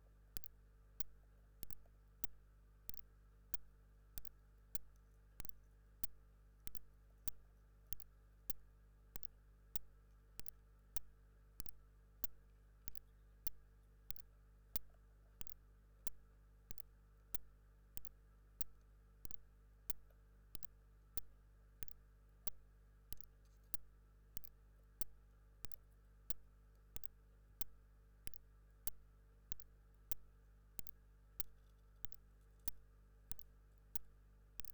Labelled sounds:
Brunner's Plump Bush-cricket (Isophya brunneri)
- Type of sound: calling song